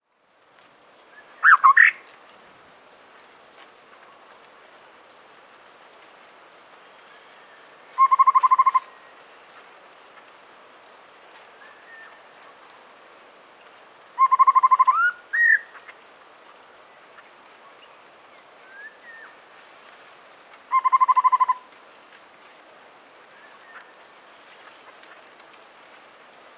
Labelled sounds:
White-browed Scimitar Babbler (Pomatorhinus schisticeps)
- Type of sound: call, song
- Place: Doi Lang West Slope, Doi Pha Hom Pok National Park, Fang, Chiang Mai, Thailand
- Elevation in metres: 1700
- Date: 2019-02-23 10:10
- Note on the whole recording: Most likely same birds as XC462816